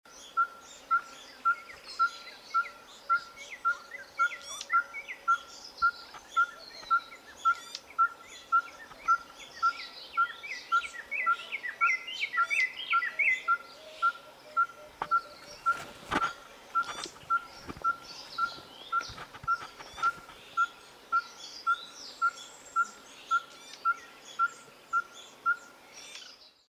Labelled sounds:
Red-fronted Tinkerbird (Pogoniulus pusillus)
- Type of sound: song
- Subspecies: affinis
- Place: South Ruri Hills, Homa Bay County, Kenya
- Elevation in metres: 1400
- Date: 2017-11-29 08:30